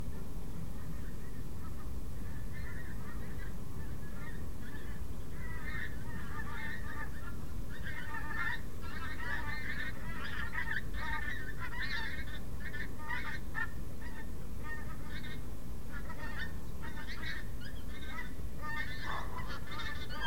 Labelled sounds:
Pink-footed Goose (Anser brachyrhynchus)
- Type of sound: nocturnal flight call
- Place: Bempton, East Riding of Yorkshire, England, United Kingdom
- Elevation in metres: 70
- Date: 2024-03-19 22:07